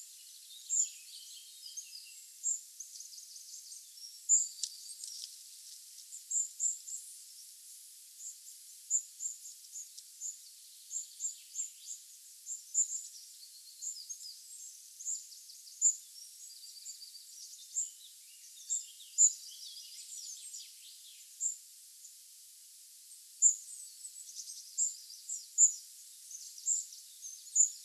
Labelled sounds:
Eurasian Wren (Troglodytes troglodytes)
- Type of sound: begging call